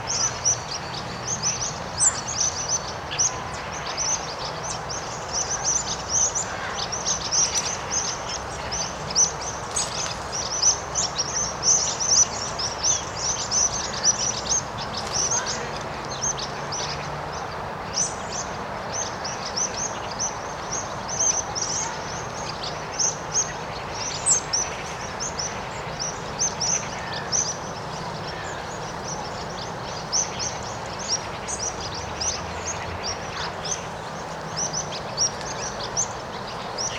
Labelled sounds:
Water Pipit (Anthus spinoletta)
- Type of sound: call
- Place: Gif-sur-Yvette, Essonne, Île-de-France, France
- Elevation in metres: 60
- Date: 2019-11-17 17:00
- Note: Flock at the night place